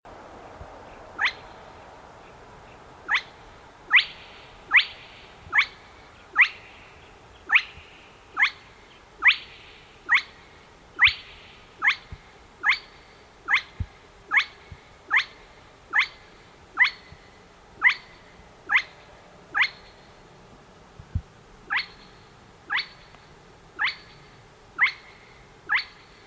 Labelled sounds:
Spotted Crake (Porzana porzana)
- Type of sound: song
- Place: Speyside, Highland, Scotland, United Kingdom
- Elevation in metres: 220
- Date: 2020-06-15 21:30